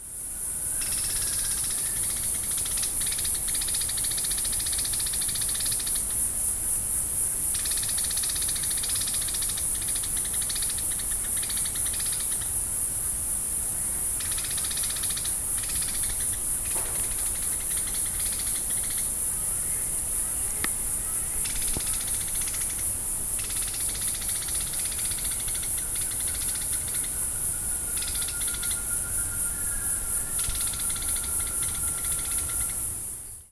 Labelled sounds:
Yellow-lored Bristlebill (Bleda notatus)
- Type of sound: call
- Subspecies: ugandae
- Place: Mabira Forest Reserve (The Rain Forest Lodge), Buikwe district, Uganda
- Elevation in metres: 1300
- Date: 2013-06-15 18:00